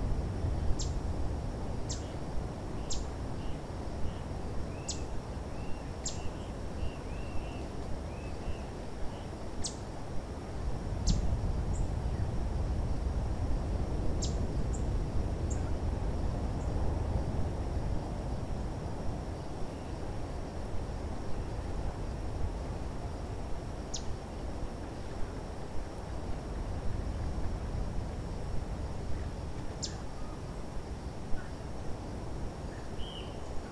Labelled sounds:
American Redstart (Setophaga ruticilla)
- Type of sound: call